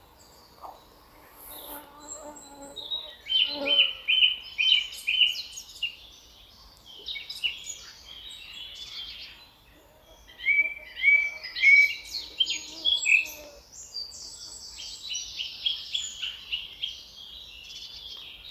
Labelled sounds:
Song Thrush (Turdus philomelos)
- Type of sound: song
- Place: Beemdkant, Wommelgem, Belgium
- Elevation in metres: 0
- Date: 2020-04-26